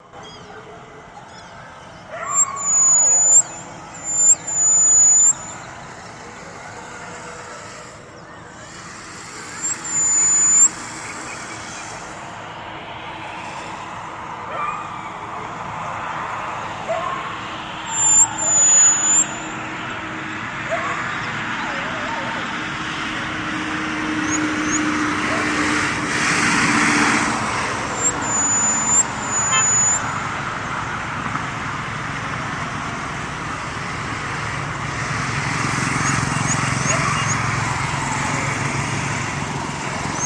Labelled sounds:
Jerdon's Bush Lark (Mirafra affinis)
- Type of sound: song
- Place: Sripuram Bus Stop (near Tirunelveli), Tirunelveli, Tamil Nadu, India
- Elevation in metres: 40
- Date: 2019-05-17 06:30